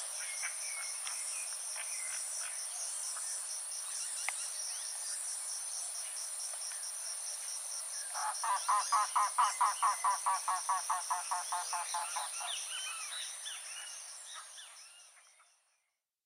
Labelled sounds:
Dark-billed Cuckoo (Coccyzus melacoryphus)
- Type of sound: call